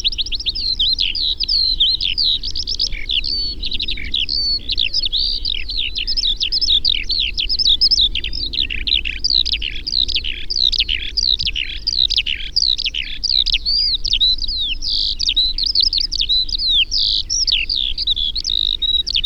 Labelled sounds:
Eurasian Skylark (Alauda arvensis)
- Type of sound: song